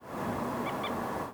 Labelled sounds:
Eurasian Coot (Fulica atra)
- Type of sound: nocturnal flight call
- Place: Monument A Georges Brugmann (near Jette), Bruxelles, Belgium
- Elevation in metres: 40
- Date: 2020-04-20 23:58
- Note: NFC-recording. Editing: amplify +15 dB